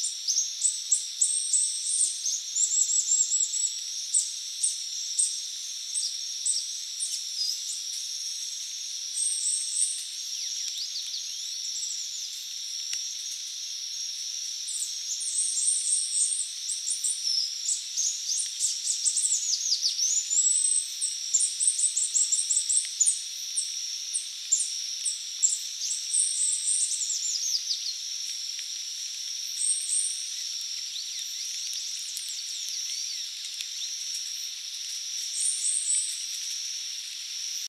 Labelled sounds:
Metallic-winged Sunbird (Aethopyga pulcherrima)
- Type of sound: song